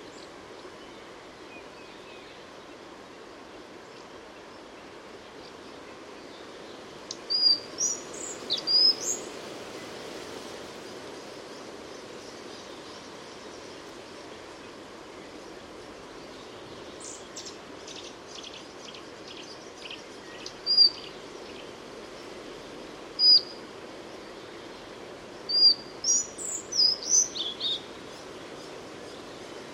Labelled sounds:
Collared Flycatcher (Ficedula albicollis)
- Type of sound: song